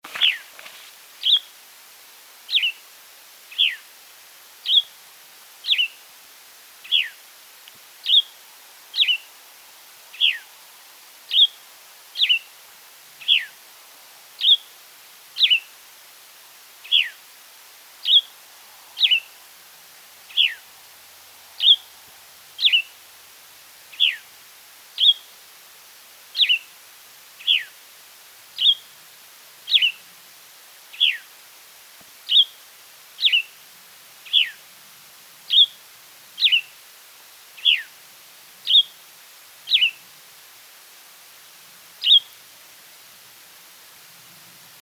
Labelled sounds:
Grey Vireo (Vireo vicinior)
- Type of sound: song
- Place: Ely, White Pine County, Nevada, United States
- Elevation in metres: 1800
- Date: 2018-06-08 06:00
- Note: About 40ft away in sparse Pinyon-juniper woodland with minimal shrub understory